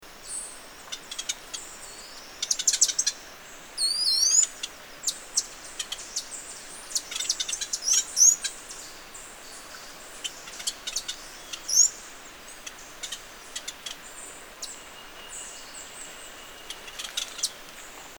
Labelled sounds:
Grey-and-gold Tanager (Poecilostreptus palmeri)
- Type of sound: call
- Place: La Union Road, 6.5 km NW of Alto Tambo, Esmeraldas, Ecuador
- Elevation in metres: 650
- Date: 2011-07-31 10:00
- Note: natural vocalization; multiple call types from a small flock of birds